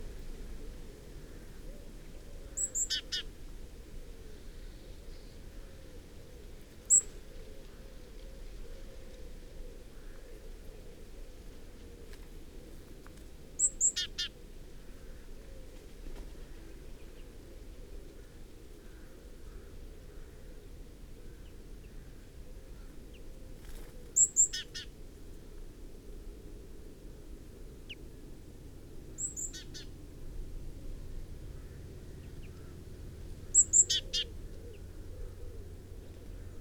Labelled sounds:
Great Tit (Parus major)
- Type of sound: call
- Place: Ryedale District (near Helperthorpe), North Yorkshire, England, United Kingdom
- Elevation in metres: 80
- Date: 2013-08-13 06:57